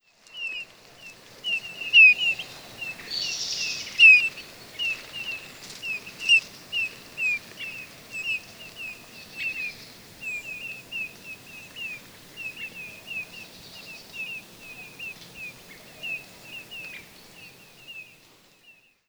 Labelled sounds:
Eurasian Bullfinch (Pyrrhula pyrrhula)
- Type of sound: flight call
- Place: Laktjärnen, Falun Municipality, Dalarna County, Sweden
- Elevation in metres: 190
- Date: 2022-10-02 11:30